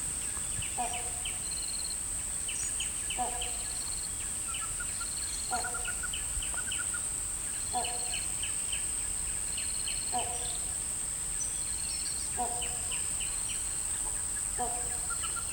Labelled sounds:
Great Hornbill (Buceros bicornis)